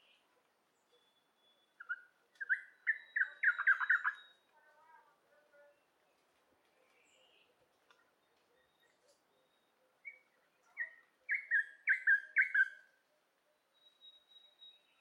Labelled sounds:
Western Nicator (Nicator chloris)
- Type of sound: song